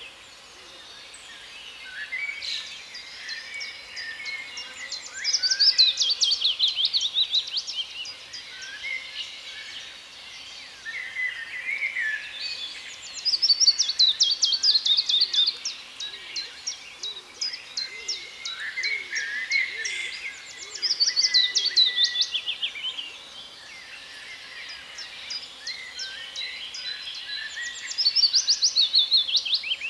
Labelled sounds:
Willow Warbler (Phylloscopus trochilus)